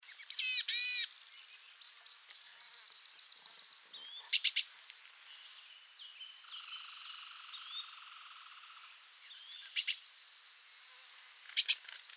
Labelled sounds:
Boreal Chickadee (Poecile hudsonicus)
- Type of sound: call
- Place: Luyben Mainline Access Road, Liard Highway, British Columbia, Canada
- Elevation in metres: 500
- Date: 2014-06-16 06:40
- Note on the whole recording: at least two birds in spruce bog scrub